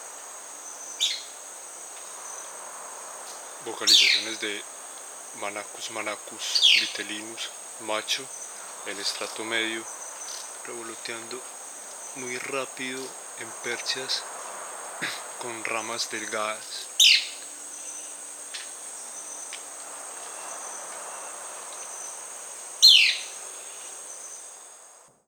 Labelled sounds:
Golden-collared Manakin (Manacus vitellinus)
- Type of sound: call